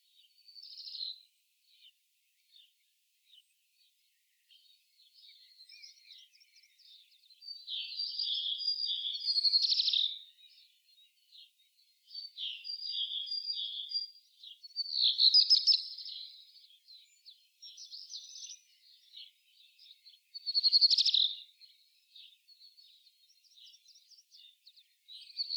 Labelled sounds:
Black Redstart (Phoenicurus ochruros)
- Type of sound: song